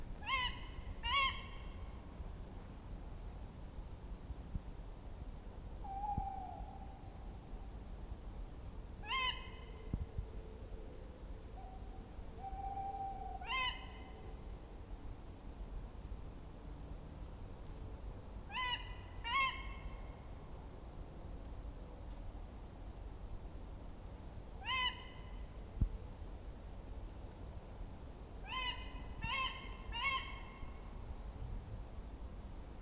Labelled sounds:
Tawny Owl (Strix aluco)
- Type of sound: call
- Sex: female
- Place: Frasnes-lez-Anvaing, Hainaut, Wallonie, Belgium
- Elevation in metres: 140
- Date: 2017-01-21 19:00